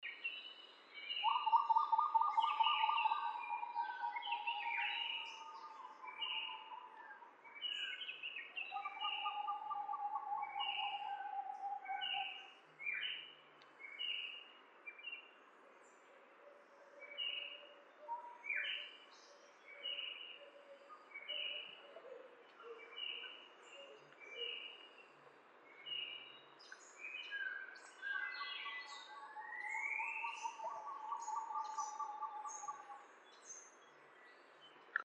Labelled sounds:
Blue-throated Motmot (Aspatha gularis)
- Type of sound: call
- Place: Campamento El Triunfo, Chiapas, Mexico
- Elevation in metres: 1900
- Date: 2015-03-25 06:06
- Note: not sure if duets (within pair) or counter long-calling, but I suspect both, a close pair in a duet with another distant pair counter-calling right afterward; not sure if the motmots are doing the soft, deeper calls from about 0:16 onward for ten seconds; excerpted, interval shortened at 0:27 by a couple of minutes, not sure if even the same birds